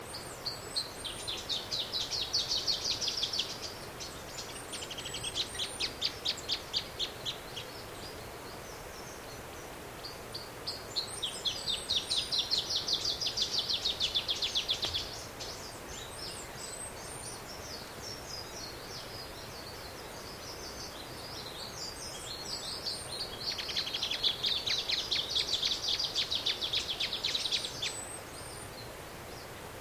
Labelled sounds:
Black-crested Warbler (Myiothlypis nigrocristata)
- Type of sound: song
- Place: PNN Chingaza, sector Palacio, Colombia
- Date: 2005-07-05 7:03